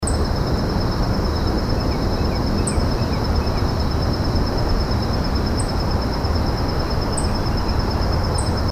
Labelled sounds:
Cape May Warbler (Setophaga tigrina)
- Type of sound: call
- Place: Palmyra, NJ, United States
- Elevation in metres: 10
- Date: 2006-09-29